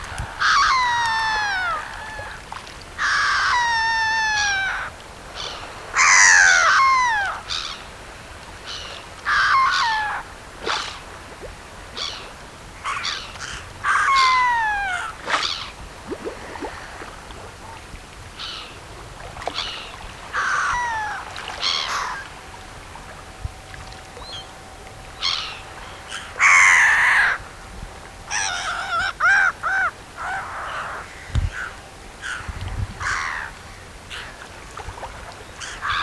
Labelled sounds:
Black-headed Gull (Chroicocephalus ridibundus)
- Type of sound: call
- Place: Gedser Odde, Gedser Point, most southern point of Scandinavia, Denmark
- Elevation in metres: 0
- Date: 2014-09-29 06:31
- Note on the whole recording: Calling while feeding at the coast among kelp and various other algae species washed up